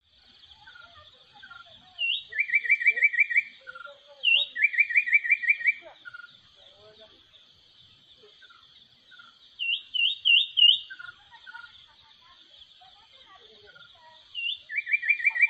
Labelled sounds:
Rüppell's Robin-Chat (Cossypha semirufa)
- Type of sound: imitation, song, mimicry/imitation
- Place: Mandegee farm, oloitoktok, Kenya
- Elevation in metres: 1500
- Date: 2020-10-08 18:29